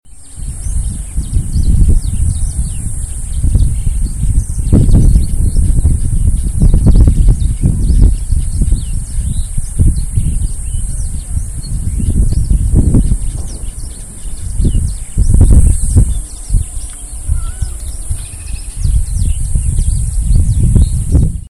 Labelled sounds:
White-rumped Seedeater (Crithagra leucopygia)
- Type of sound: song
- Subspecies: riggenbachi
- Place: Zam area, Burkina Faso
- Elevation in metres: 280
- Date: 2011-05-15 08:45